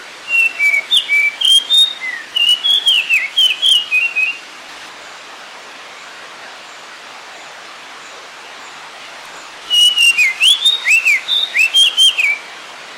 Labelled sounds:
White-browed Shortwing (Brachypteryx montana)
- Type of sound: song
- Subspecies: montana
- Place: Gunung Gede National Park, Java, Indonesia
- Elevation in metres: 1800
- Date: 2014-10-01 08:30